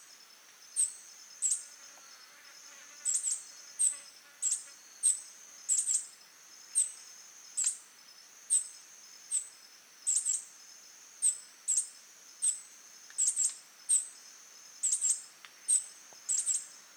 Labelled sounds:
Great-billed Hermit (Phaethornis malaris)
- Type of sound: song